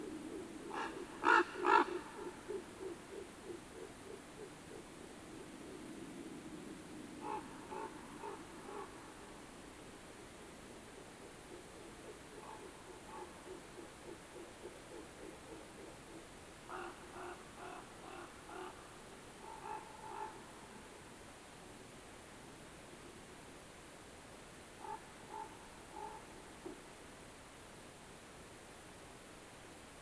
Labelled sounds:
Northern Raven (Corvus corax)
- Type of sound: call
- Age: adult
- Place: Dubrava, Brescki rajon, Brest Region, Belarus
- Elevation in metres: 160
- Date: 2022-08-24 05:56